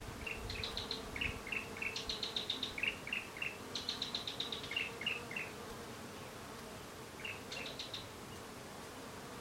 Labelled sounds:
Bar-throated Apalis (Apalis thoracica)
- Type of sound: call
- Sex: female, male
- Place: Grahamstown, Western District, Eastern Cape, South Africa
- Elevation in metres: 480
- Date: 2015-09-08 15:30
- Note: Pair heard calling from bush in a suburban garden